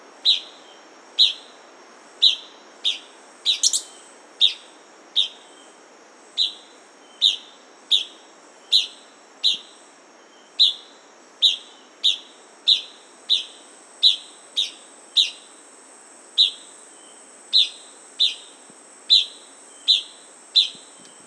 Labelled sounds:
Dull-mantled Antbird (Sipia laemosticta)
- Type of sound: call
- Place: Ibe Igar trail, Nusagandi, Panama
- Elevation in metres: 340
- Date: 2019-02-02 17:00